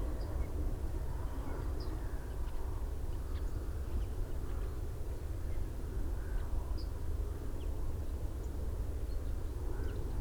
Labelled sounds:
Fieldfare (Turdus pilaris)
- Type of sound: call